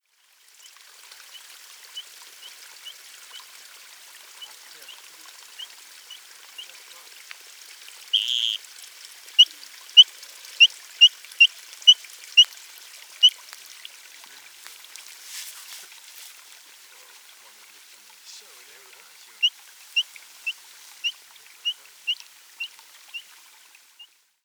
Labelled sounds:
Eurasian Dotterel (Charadrius morinellus)
- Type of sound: song
- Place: Sorsele, Västerbottens län, Sweden
- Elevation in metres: 1100
- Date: 2016-06-15 09:30